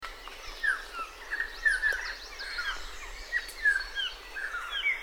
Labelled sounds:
Spot-winged Grosbeak (Mycerobas melanozanthos)
- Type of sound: call
- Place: Dzulekie, Kohima, Nagaland, India
- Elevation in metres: 1700
- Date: 2015-05-06 06:00